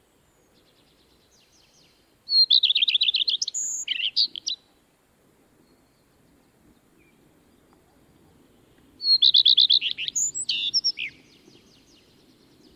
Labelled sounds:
Common Redstart (Phoenicurus phoenicurus)
- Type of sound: song